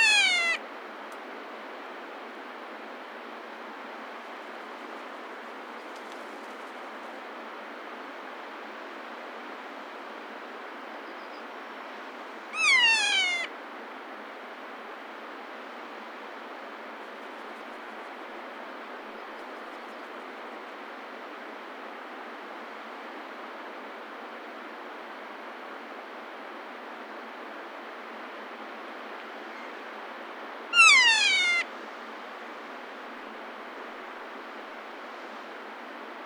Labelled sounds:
Kea (Nestor notabilis)
- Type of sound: call